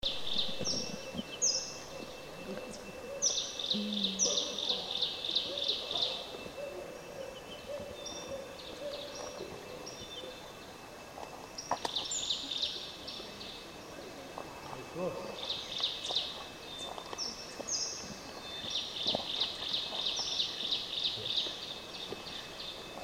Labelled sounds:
Buff-throated Apalis (Apalis rufogularis)
- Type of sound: song
- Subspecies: nigrescens
- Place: Budongo Forest, Uganda
- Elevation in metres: 1100
- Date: 2017-05-18 09:00